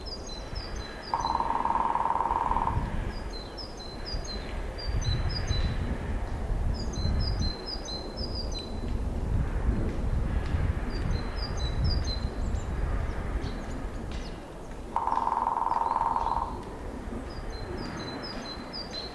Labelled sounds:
Grey-headed Woodpecker (Picus canus)
- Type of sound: drumming
- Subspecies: canus
- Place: Buda Hills, Budapest, Hungary
- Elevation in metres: 450
- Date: 2020-02-25 09:45